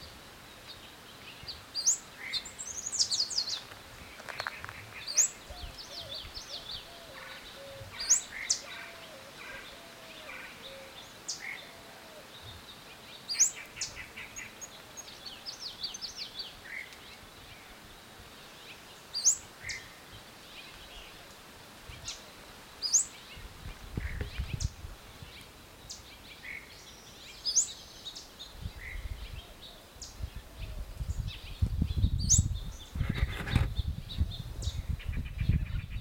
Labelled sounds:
Pacific-slope Flycatcher (Empidonax difficilis)
- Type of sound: call